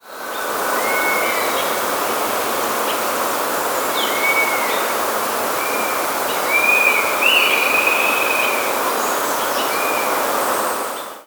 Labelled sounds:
Dusky-capped Flycatcher (Myiarchus tuberculifer)
- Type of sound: dawn song, song
- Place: Santuario Bosque de Niebla, Mexico
- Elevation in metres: 1400
- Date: 2016-03-06 07:15